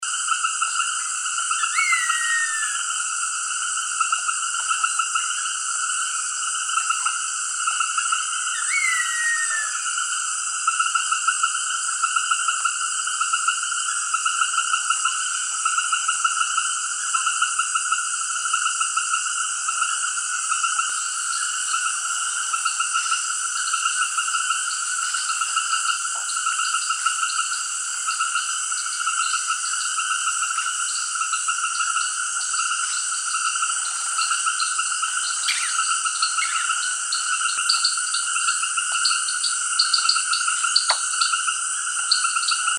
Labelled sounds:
Cinnamon Attila (Attila cinnamomeus)
- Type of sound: call
- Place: Sacha Lodge, Sucumbios, Ecuador
- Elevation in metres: 250
- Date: 2009-02-26 18:15
- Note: Natural calls from two birds perched about 4m up over igapo stream at dusk. Near end, one bird flew over and displaced the other, giving the chortle call